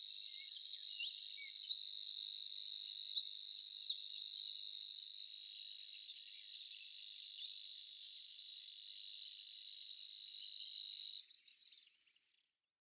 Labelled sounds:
Savi's Warbler (Locustella luscinioides)
- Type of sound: song